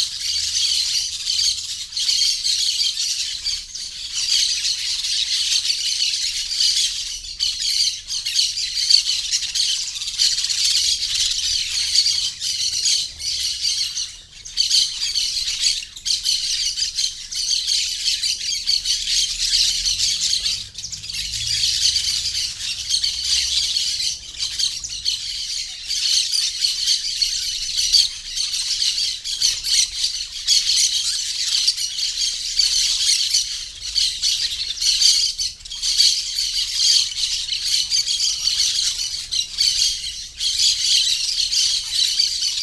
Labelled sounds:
Yellow-chevroned Parakeet (Brotogeris chiriri)
- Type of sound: song